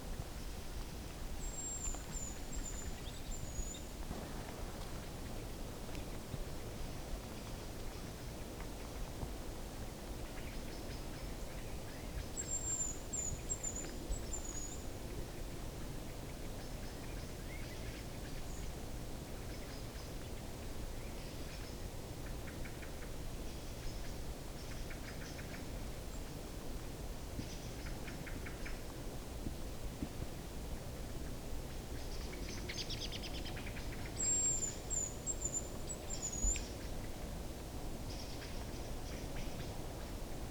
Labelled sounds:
Hazel Grouse (Tetrastes bonasia)
- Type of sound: song
- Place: Finsterauer Filz, Freyung-Grafenau (near Mauther Forst), Niederbayern, Bayern, Germany
- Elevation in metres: 1100
- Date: 2018-09-30 06:35